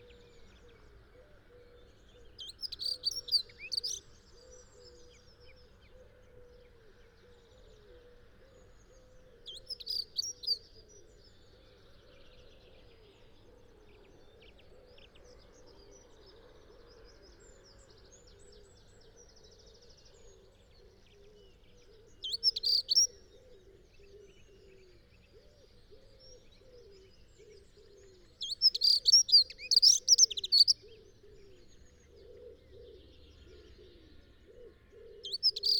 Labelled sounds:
Dunnock (Prunella modularis)
- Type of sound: song